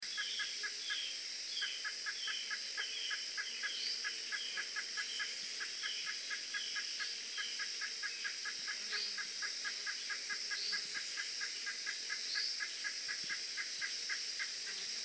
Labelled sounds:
Rio de Janeiro Antbird (Cercomacra brasiliana)
- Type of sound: song
- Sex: male
- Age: adult
- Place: PNM Sta. Cecília do Ingá, Volta Redonda, RJ, Brazil
- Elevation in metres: 460
- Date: 2019-12-27 07:36